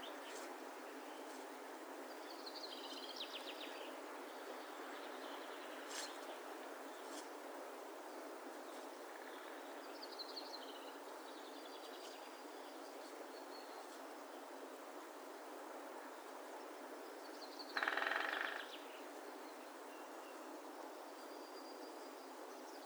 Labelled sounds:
Lesser Spotted Woodpecker (Dryobates minor)
- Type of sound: drumming